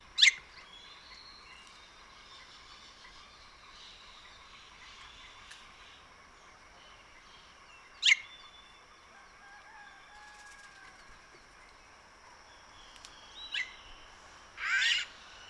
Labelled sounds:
Mexican Cacique (Cassiculus melanicterus)
- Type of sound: call
- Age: adult
- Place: Ventanilla, Mazunte, Santa María Tonameca, Oaxaca, Mexico
- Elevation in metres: 60
- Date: 2021-01-12 07:30